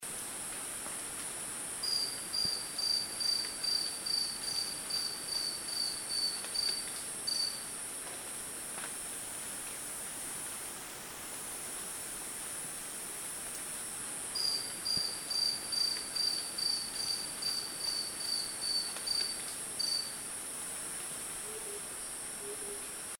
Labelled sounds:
Short-tailed Pygmy Tyrant (Myiornis ecaudatus)
- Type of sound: song
- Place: Bosque de los Carpinteros - San Jorge/Morelia, Caquetá, Colombia
- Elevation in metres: 260
- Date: 2021-08-29 10:30